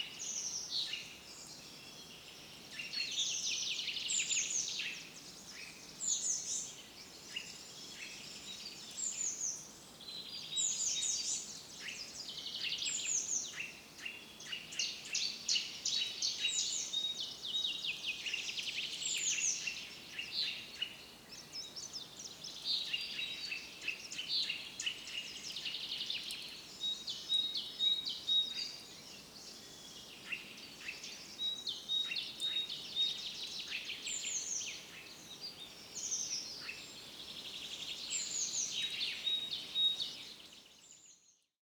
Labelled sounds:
Great Tit (Parus major)
- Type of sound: song